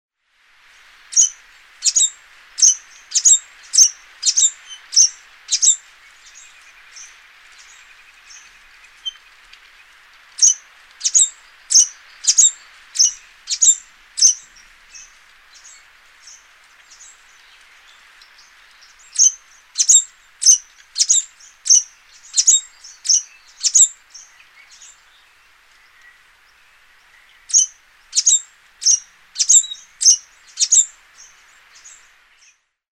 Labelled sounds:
Buffy Hummingbird (Leucippus fallax)
- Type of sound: song
- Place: Foothills of Serrania de San Luis, Falcon, Venezuela
- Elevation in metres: 50
- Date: 1997-07-06 16:00
- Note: ID certainty 100%. (Archiv. tape 60 side B track 22 seq. A)